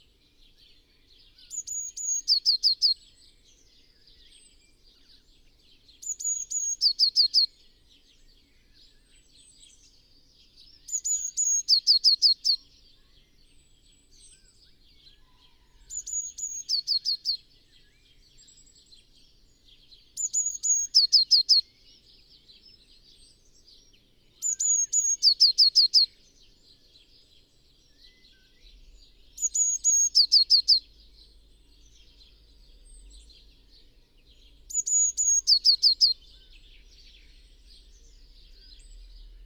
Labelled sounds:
Eurasian Blue Tit (Cyanistes caeruleus)